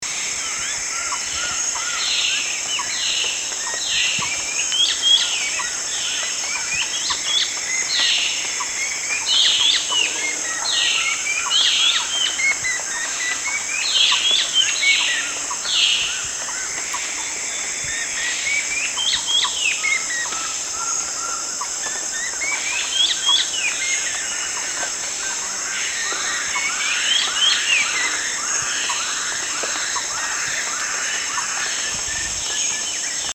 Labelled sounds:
Amazonian Streaked Antwren (Myrmotherula multostriata)
- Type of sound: song
- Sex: male
- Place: Rio Chandless - Parque Estadual Chandless, Manoel Urbano - Acre, Brazil
- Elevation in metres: 180
- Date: 2019-05-07 07:00